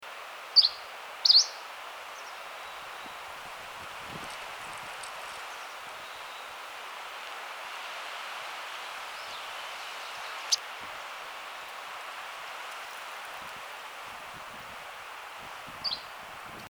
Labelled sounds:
American Dusky Flycatcher (Empidonax oberholseri)
- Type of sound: call
- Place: Mt Pinos, Ventura County, California, United States
- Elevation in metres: 2700
- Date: 2015-05-06 07:08